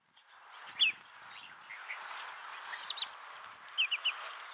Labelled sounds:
Lesser Yellowlegs (Tringa flavipes)
- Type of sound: call
- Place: Technopôle, Dakar, Senegal
- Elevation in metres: 0
- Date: 2019-01-27 10:00